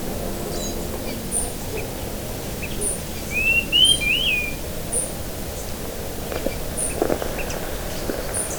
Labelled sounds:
Greater Pewee (Contopus pertinax)
- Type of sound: song
- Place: La grande Palapa Milpa Alta (near Ciudad de México), Ciudad de México, Mexico
- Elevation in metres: 2900
- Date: 2021-01-17 07:00
- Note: Mic parabólico MA1Len 13" en Tascam DR 40x